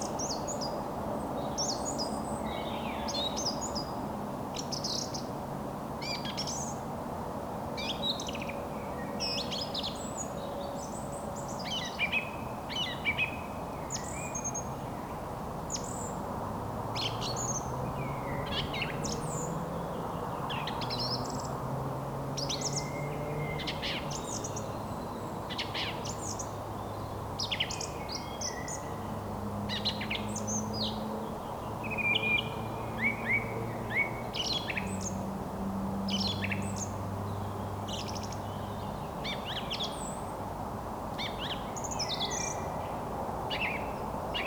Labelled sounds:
Song Thrush (Turdus philomelos)
- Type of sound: song